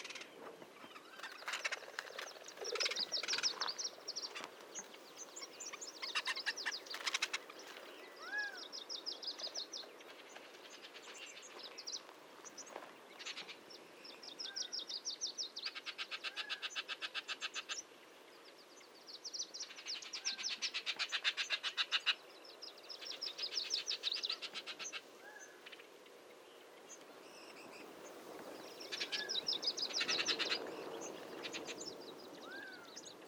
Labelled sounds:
Bullock's Oriole (Icterus bullockii)